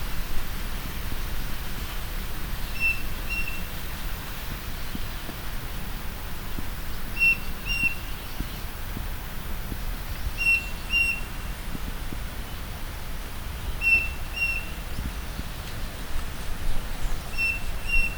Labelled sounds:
Striped Cuckoo (Tapera naevia)
- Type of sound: song